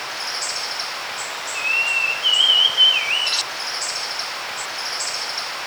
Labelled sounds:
Grey-headed Babbler (Stachyris poliocephala)
- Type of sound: song
- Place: Poring Hot Springs, Sabah, Malaysia
- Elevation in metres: 500
- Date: 1982-11-24 06:30
- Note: One bird at edge of primary forest behind the hotsprings, close to rushing stream